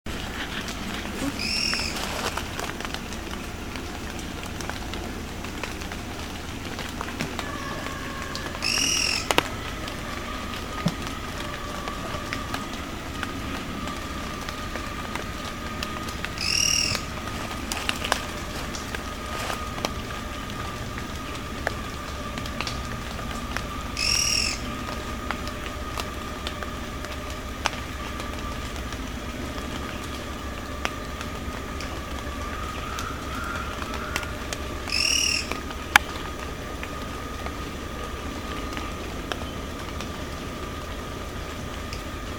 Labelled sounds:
Pale-eyed Pygmy Tyrant (Atalotriccus pilaris)
- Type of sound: song
- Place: Cumaribo, Vichada, Colombia
- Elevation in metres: 110
- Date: 2008-10-10 07:30